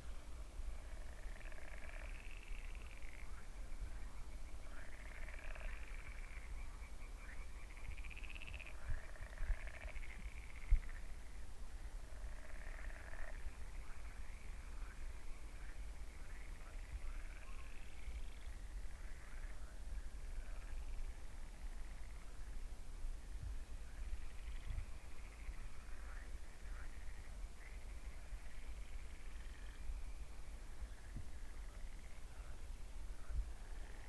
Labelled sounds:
Baillon's Crake (Zapornia pusilla)